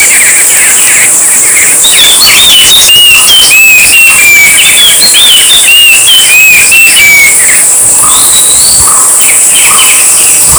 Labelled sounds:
Puff-throated Babbler (Pellorneum ruficeps)
- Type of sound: song
- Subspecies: shanense
- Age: adult
- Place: San Ju, Doi Lang, Fang, Chiangmai, Thailand
- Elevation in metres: 1700
- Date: 2024-03-03 07:00